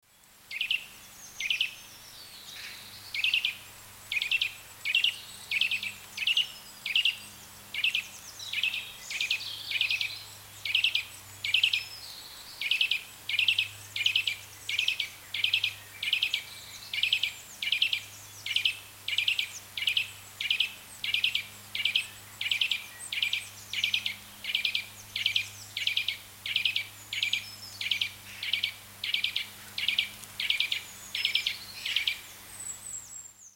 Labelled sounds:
Eurasian Nuthatch (Sitta europaea)
- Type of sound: call
- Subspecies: caesia
- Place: Gomshall, Surrey, United Kingdom
- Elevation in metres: 100